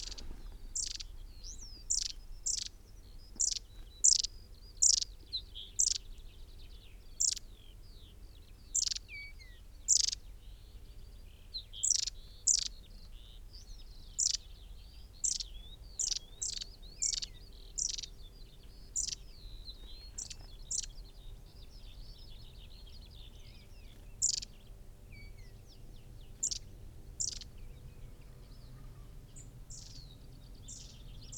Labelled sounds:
Long-tailed Tit (Aegithalos caudatus)
- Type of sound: call
- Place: Ryedale District (near Helperthorpe), North Yorkshire, England, United Kingdom
- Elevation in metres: 80
- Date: 2014-05-03 07:58